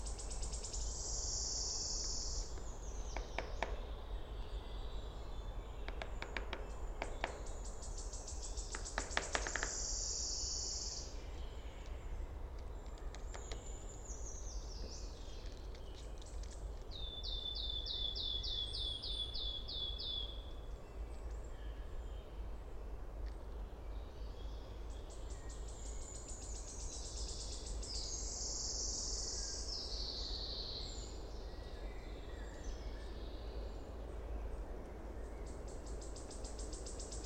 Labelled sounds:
Great Spotted Woodpecker (Dendrocopos major)
- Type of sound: drumming
- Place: Ireland (near Monaghan), Monaghan, County Monaghan, Ireland
- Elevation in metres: 100
- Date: 2021-05-22 9:00